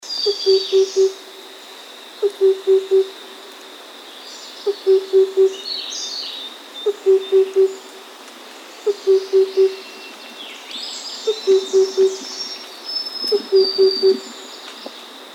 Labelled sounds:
Himalayan Cuckoo (Cuculus saturatus)
- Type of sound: song
- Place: Wawu Shan (entrance road), Sichuan, China
- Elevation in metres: 1600
- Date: 2006-05-01 10:30